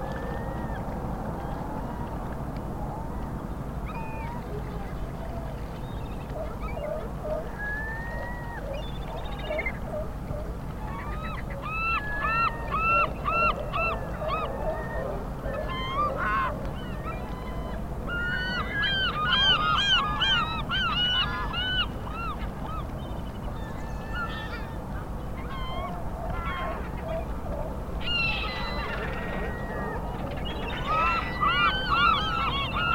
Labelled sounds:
Glaucous-winged Gull (Larus glaucescens)
- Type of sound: call